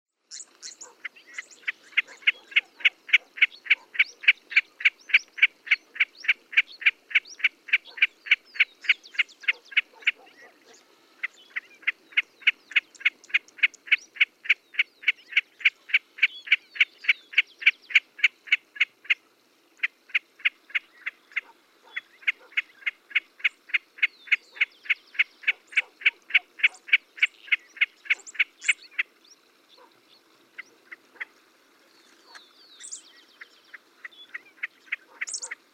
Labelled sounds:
Magellanic Snipe (Gallinago magellanica)
- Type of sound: song
- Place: Sierra Baguales, XII Regiòn, Chile
- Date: 2018-12-14 08:00
- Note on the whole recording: Ground song